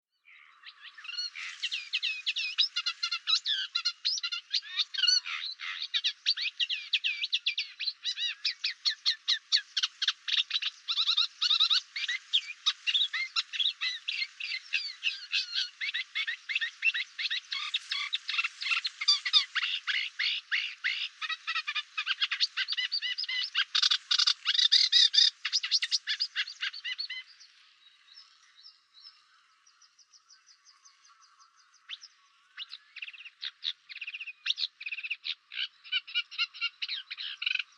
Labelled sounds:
Eurasian Reed Warbler (Acrocephalus scirpaceus)